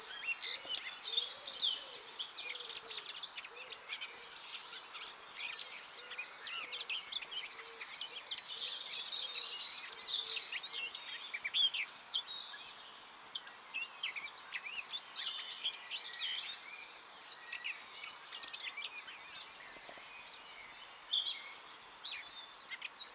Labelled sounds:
Eurasian Blackcap (Sylvia atricapilla)
- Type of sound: song
- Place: Malvern Hills District (near Great Malvern), Worcestershire, England, United Kingdom
- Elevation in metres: 60
- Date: 2018-04-14 07:51
- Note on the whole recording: Plastic song (based on presence of some gaps and adult like whistling lifting up from subsong like babble). Low cut filter (800 Hz, 12dB) applied in Audacity to reduce background road noise